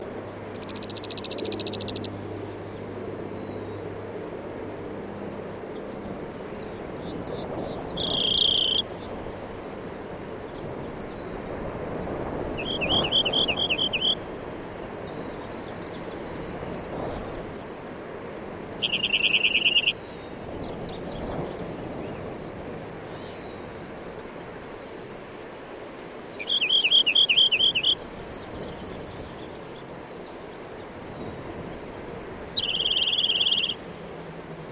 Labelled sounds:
Rock Wren (Salpinctes obsoletus)
- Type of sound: song
- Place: Lake Hughes Road mile 12.2, Los Angeles County, California, United States
- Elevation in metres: 600
- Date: 2016-05-01 12:14
- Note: Recorded at a distance of roughly 5 meters in a deep canyon that has a creek with running water. The sounds of two rock wrens are audible. Equipment: Sony PCM-M10 recorder, Sennheiser ME62 microphone, and a Telinga 22 inch dish. Modifications to the file: cropped